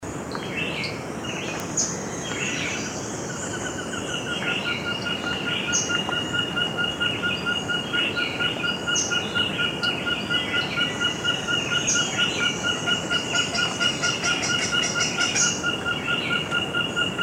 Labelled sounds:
Narino Tapaculo (Scytalopus vicinior)
- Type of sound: song
- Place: Carchi: El Corazón, Reserva Cerro Golondrinas, Ecuador
- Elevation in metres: 2200
- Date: 1996-05-28 06:03